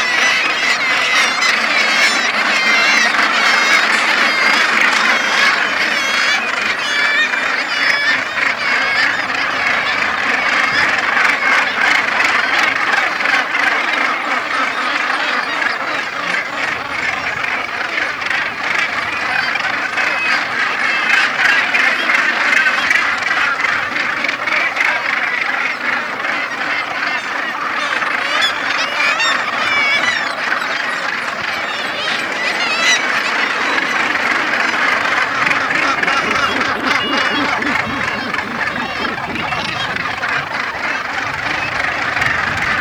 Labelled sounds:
Northern Gannet (Morus bassanus)
- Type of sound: call